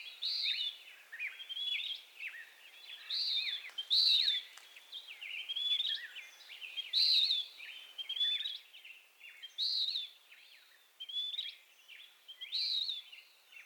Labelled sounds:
Western Wood Pewee (Contopus sordidulus)
- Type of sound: dawn song